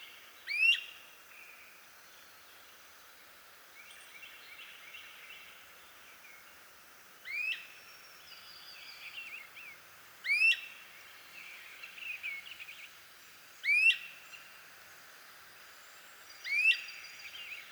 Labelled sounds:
Great Crested Flycatcher (Myiarchus crinitus)
- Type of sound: call